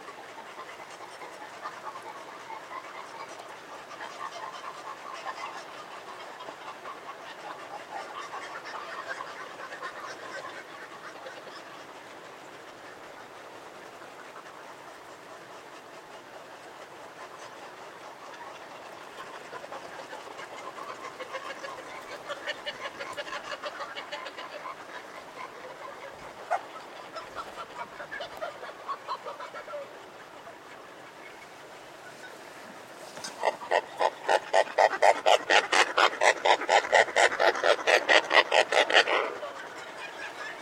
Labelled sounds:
Antarctic Petrel (Thalassoica antarctica)
- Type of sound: call